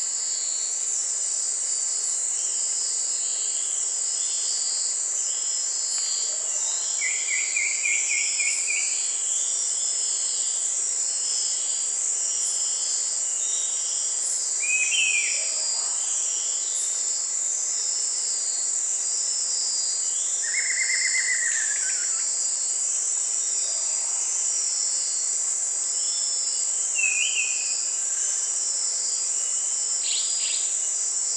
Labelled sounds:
Lawrence's Thrush (Turdus lawrencii)
- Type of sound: song